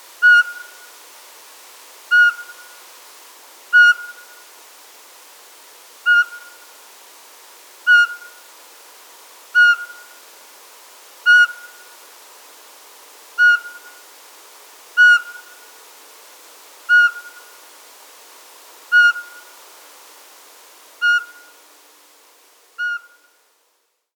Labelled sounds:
Eurasian Pygmy Owl (Glaucidium passerinum)
- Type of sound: song